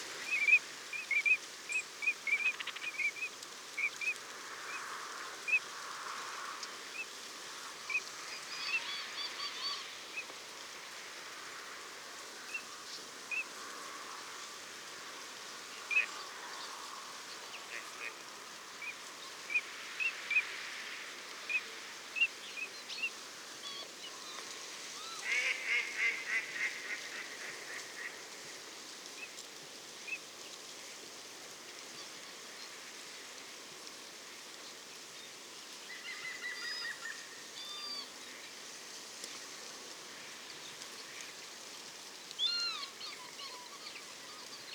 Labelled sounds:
Eurasian Teal (Anas crecca)
- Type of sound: call
- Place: Saulgé, Vienne, Aquitaine-Limousin-Poitou-Charentes, France
- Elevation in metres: 130
- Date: 2021-01-17 09:00